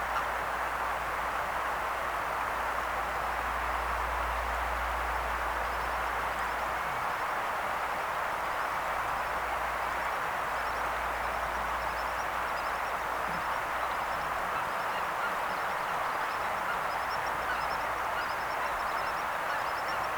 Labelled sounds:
Lesser White-fronted Goose (Anser erythropus)